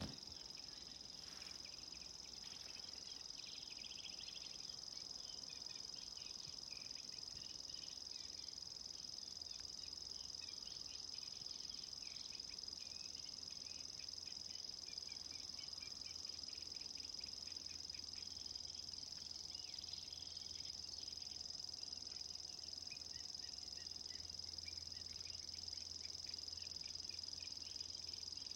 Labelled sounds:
Common Grasshopper Warbler (Locustella naevia)
- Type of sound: song
- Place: Uppsala, Uppsala, Uppsala län, Sweden
- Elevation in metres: 0
- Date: 2021-06-06 23:21
- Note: Reeds next to a river. Low bushes and some deciduous trees are also present